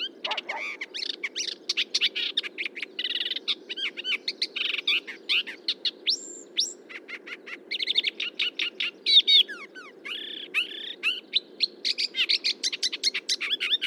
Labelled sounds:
Thick-billed Warbler (Arundinax aedon)
- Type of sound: song